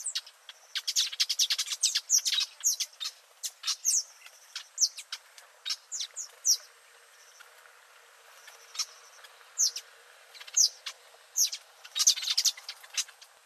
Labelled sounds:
Black-headed Weaver (Ploceus melanocephalus)